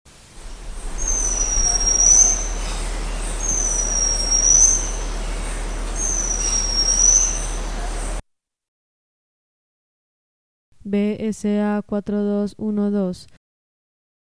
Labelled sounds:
Andean Laniisoma (Laniisoma buckleyi)
- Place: Territorio Kofán, Cuenca alta de los ríos Rumiyaco y Ranchería-Maloca Taita Querubín, Colombia
- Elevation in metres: 800
- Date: 1998-01-09